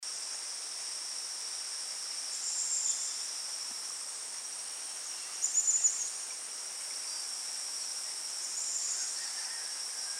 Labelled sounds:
Philippine Hanging Parrot (Loriculus philippensis)
- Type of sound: flight call
- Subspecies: worcesteri
- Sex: male
- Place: Near waterfall trail, Samar National Park, Eastern Visayas, Philippines
- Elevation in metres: 190
- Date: 2020-02-21 07:44